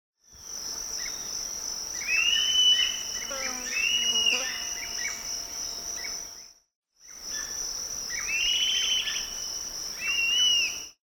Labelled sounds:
Mantled Hawk (Pseudastur polionotus)
- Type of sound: Call
- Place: RPPN Serra Bonita, Camacan, Bahia., Brazil
- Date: 2008-05-24 11:25